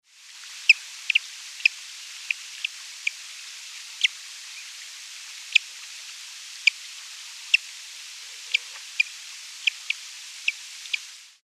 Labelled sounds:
Puna Plover (Charadrius alticola)
- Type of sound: song
- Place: Laguna Chaxa, Socaire, Antofogasta, II Region, Chile
- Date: 2001-07-26